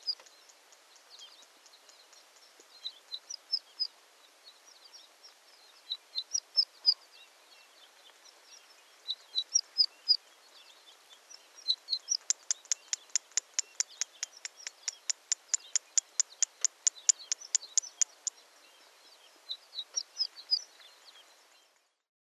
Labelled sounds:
Wing-snapping Cisticola (Cisticola ayresii)